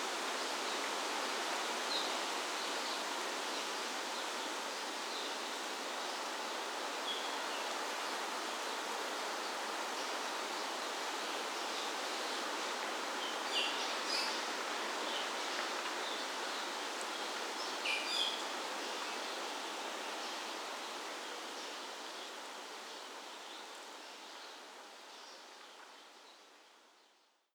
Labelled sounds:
Iiwi (Drepanis coccinea)
- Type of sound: song